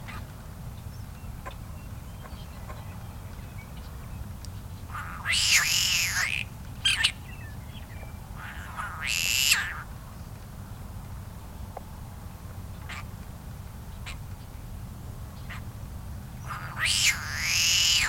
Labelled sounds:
Tricolored Blackbird (Agelaius tricolor)
- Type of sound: song
- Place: Creed Road, Solano County, California, United States
- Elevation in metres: 10
- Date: 2017-03-11 11:30